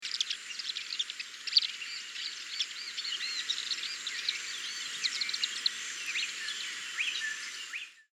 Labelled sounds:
Short-tailed Swift (Chaetura brachyura)